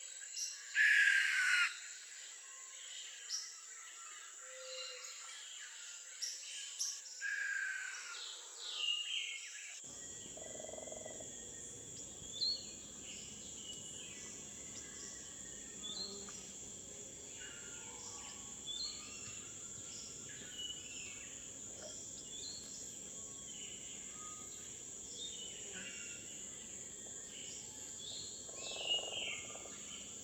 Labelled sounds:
Golden-green Woodpecker (Piculus chrysochloros)
- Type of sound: call, drumming
- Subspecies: laemostictus
- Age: adult
- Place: Área Protegida y Reserva Natural Aquicuana, near Riberalta, Bolivia
- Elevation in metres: 140
- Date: 2023-10-20 07:40
- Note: seen later, after playback; interval shortened at 0:07; shortened at 0:10, after which two faint drums, from circumstantial evidence this species, but not seen drumming, these drums after playback (the calls natural); subsp. as incl. hypochryseus